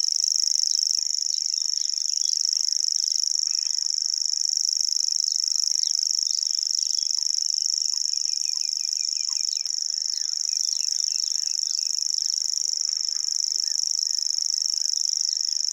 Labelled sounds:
Common Grasshopper Warbler (Locustella naevia)
- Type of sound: song